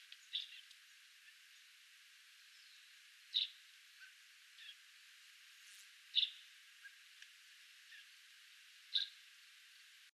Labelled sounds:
American Grey Flycatcher (Empidonax wrightii)
- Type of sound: call